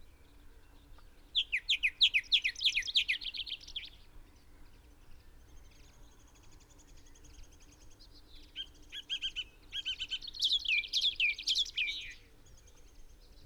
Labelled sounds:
Song Thrush (Turdus philomelos)
- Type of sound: song